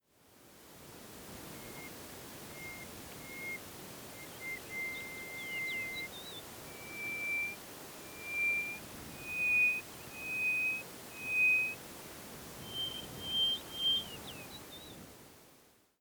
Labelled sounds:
Greater Hoopoe-Lark (Alaemon alaudipes)
- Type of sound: song
- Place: Douz, Kebili, Tunisia
- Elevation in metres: 50
- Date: 2016-02-14 10:15